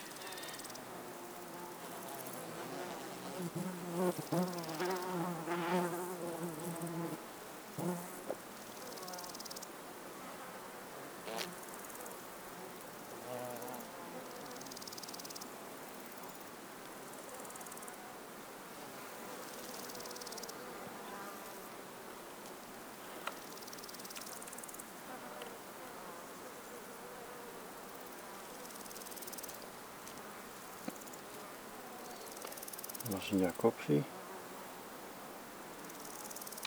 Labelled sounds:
Iberian Field Grasshopper (Chorthippus jacobsi)
- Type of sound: calling song